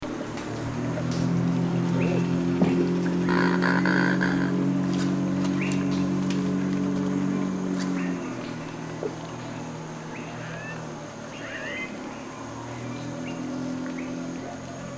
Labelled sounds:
Anhinga (Anhinga anhinga)
- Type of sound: call
- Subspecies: leucogaster
- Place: Rio La Tovara, Matanchén, San Blas, Nayarit, Mexico
- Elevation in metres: 10
- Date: 2015-04-08 17:51
- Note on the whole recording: (perched)